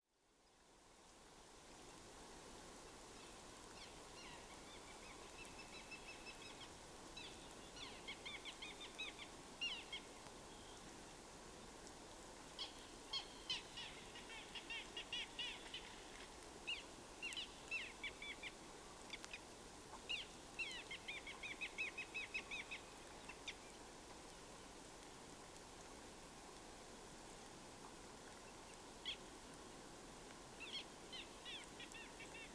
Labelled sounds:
Little Gull (Hydrocoloeus minutus)
- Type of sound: call, flight call
- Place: Robertsfors Ö, Robertsfors Municipality, Västerbottens län, Sweden
- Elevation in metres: 0
- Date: 2022-07-09 21:00